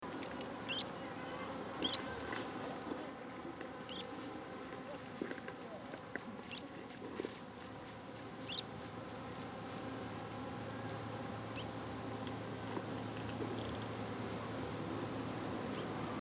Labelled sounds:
European Rock Pipit (Anthus petrosus)
- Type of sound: flight call
- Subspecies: petrosus
- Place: Penvénan, Cotes-d'Armor, Brittany, France
- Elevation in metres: 0
- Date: 2012-07-25 17:30